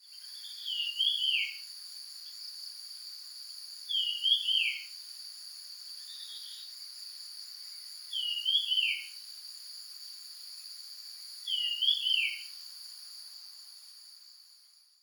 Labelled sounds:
Puff-throated Babbler (Pellorneum ruficeps)
- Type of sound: song
- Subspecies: oreum
- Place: Phou Phanang (Tun Wealth), Vientiane Prefecture, Laos
- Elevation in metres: 180
- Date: 2021-06-20 07:00
- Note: Short song type